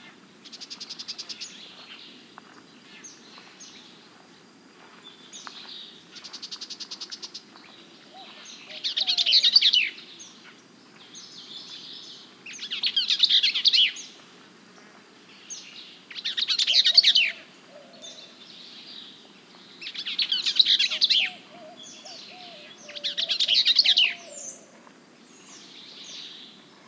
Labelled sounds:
Bell's Vireo (Vireo bellii)
- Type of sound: song